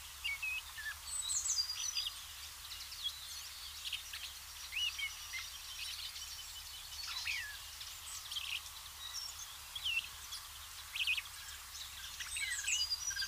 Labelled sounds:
Song Thrush (Turdus philomelos)
- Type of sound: subsong